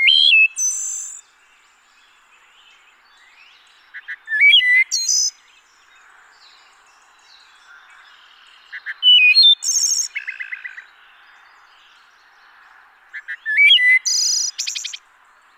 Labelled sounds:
Wood Thrush (Hylocichla mustelina)
- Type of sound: song